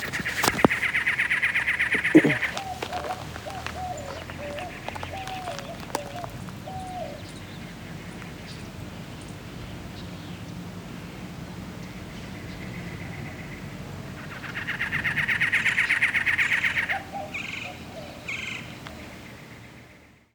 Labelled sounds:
Cactus Wren (Campylorhynchus brunneicapillus)
- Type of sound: call
- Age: adult
- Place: Todos Santos, La Paz, Baja California Sur, Mexico
- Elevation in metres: 20
- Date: 2023-02-21 8:21
- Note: Two birds calling back and forth from different perches